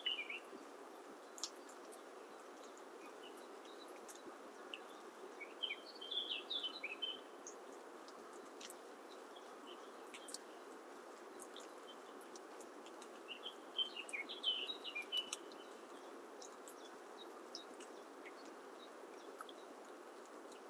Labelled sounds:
Eurasian Blackcap (Sylvia atricapilla)
- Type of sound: song